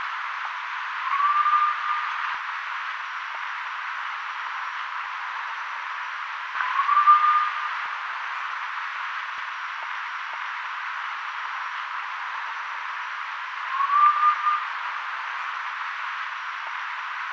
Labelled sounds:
Hill Partridge (Arborophila torqueola)
- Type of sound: song
- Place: Sunderview, Eaglenest, Arunachal Pradesh, India
- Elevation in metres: 2500
- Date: 2024-02-23 08:00